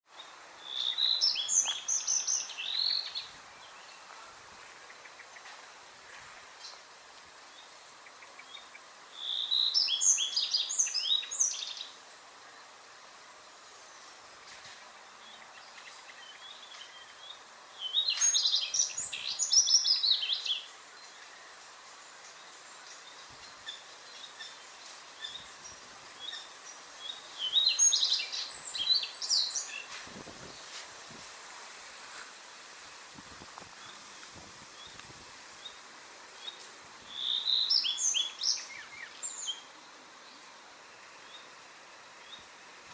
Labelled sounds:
Common Redstart (Phoenicurus phoenicurus)
- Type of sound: song
- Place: Handschuhsheimer Feld, (near Heidelberg), Baden-Württemberg, Germany
- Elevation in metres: 110
- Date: 2019-05-25 11:17
- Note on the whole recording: wind; bicycle transit